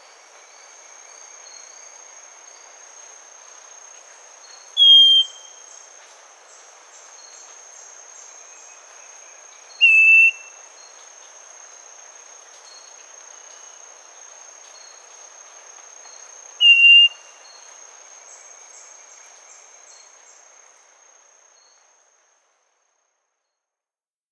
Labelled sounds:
Southern Nightingale-Wren (Microcerculus marginatus)
- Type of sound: song